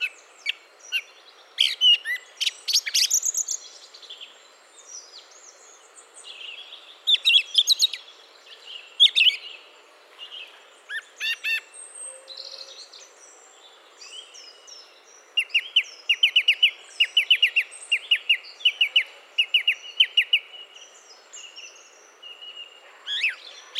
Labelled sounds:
Song Thrush (Turdus philomelos)
- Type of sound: song